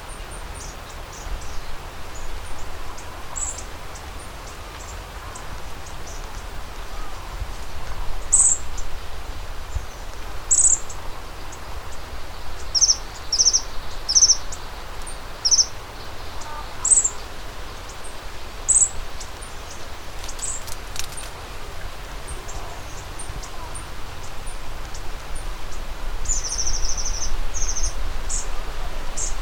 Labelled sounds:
American Bushtit (Psaltriparus minimus)
- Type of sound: call